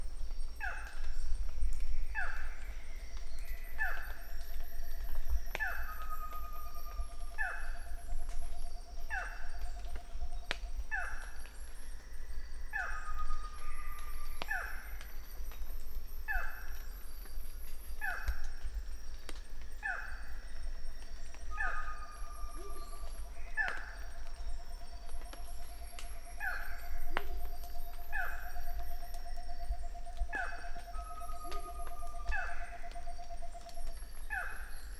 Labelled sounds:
Barred Forest Falcon (Micrastur ruficollis)
- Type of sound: song
- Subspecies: concentricus
- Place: Reserva Biologica do Gurupi, Brazil
- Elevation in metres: 190
- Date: 2013-07-15 06:00
- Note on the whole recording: In degraded terra firme forest